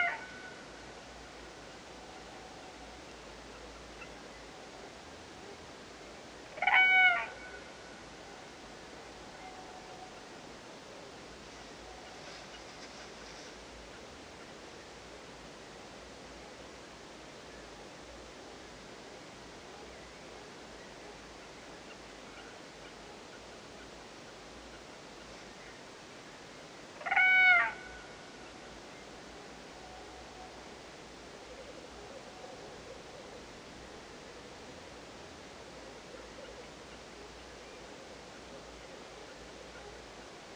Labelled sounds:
Common Crane (Grus grus)